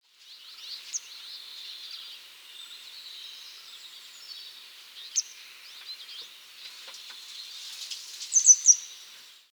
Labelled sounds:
Grey Wagtail (Motacilla cinerea)
- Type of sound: flight call, nocturnal flight call
- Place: Nävekvarn, Nyköping Municipality, Södermanlands län, Sweden
- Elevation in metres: 40
- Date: 2024-03-27 05:13